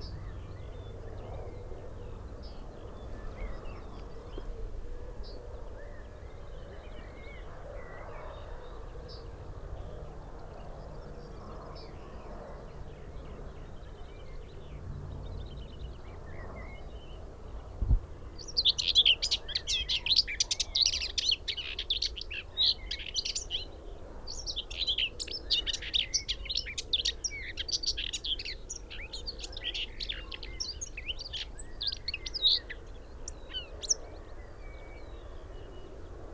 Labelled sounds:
Common Whitethroat (Curruca communis)
- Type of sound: song